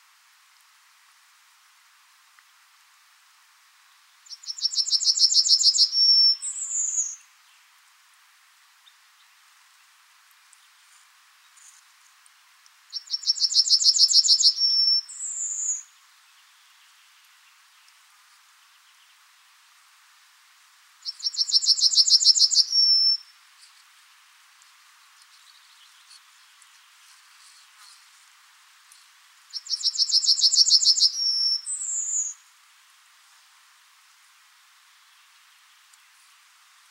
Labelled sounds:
Yellowhammer (Emberiza citrinella)
- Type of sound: song